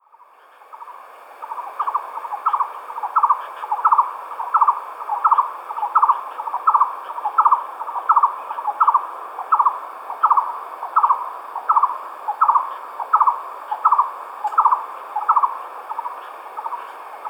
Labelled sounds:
Blue-throated Barbet (Psilopogon asiaticus)
- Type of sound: song
- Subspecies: davisoni
- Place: Mae Fah Luang Arboretum (near Tambon Mae Fa Luang), Mae Fa Luang District, Chang Wat Chiang Rai, Thailand
- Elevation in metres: 1500
- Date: 2023-04-13 17:32